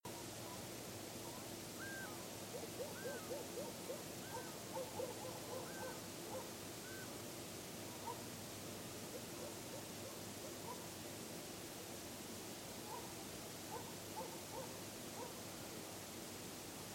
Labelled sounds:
Great Spotted Cuckoo (Clamator glandarius)
- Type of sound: flight call, nocturnal flight call
- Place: Province de Boulemane, Fès-Meknès, Morocco
- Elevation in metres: 950
- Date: 2020-03-30 03:25
- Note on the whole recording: 3 series of call at 2sec, 2min00 and 3min50. Best one is XC539885